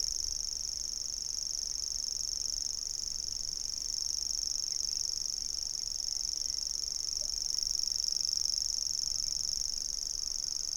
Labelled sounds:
Common Grasshopper Warbler (Locustella naevia)
- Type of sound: song